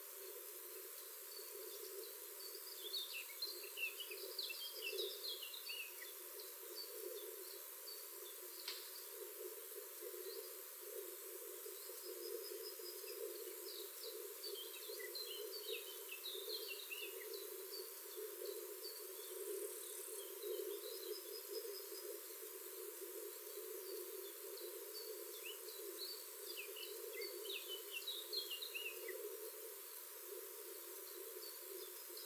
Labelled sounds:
Eurasian Blackcap (Sylvia atricapilla)
- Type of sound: song
- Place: Bobingen / Schwettinger -in Bayern, Germany
- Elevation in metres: 516
- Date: 2018-07-20
- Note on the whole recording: at a little heath with trees and bushes ...recorded with a cheap chinese audio-spystick, that was fastened there, at a chain-link fence of a afforest area, ....20 cm above ground ... "...so at this place are quite loud to hear various grasshoppers : ...mainly e.g.: upland green grasshopper [Tettigonia cantans] -- & : meadow grasshopper [Pseudochorthippus parallelus, syn.: Chorthippus parallelus] .. grasshoppers: perhaps to the two grasshoppers additive: 'great green bush cricket [Tettigonia viridissima]', too [!!?]. .. -sound was trapped- .. for 3 days --Wednesday 18.07. - Saturday 21.07.2018 -- place: (( KUSApoleWOIDsanktuAT037 )) . -....(( SANKTU-Hege!! )) date/time now: Friday 20.07.2018 at 4 am MEZ - ...till 2 p.m. MEZ .. 20.07.2018 . the analyze of these birds, so isn't shure...cause all NOT SEEN ! here: the bird is singing some modified motifs: e.g. from about 11:00 min. -- grashoppers now: are showing this morning lower activty time now: in the later morning background noise can be some times: traffic noise & plane & rodent & rattl of the fence . ... all birds of this timer-session ---heath 07.2018--- see here . ... hearing the sound: regulate volume not too loud .... ... plus my former recordings at this place - heath -are here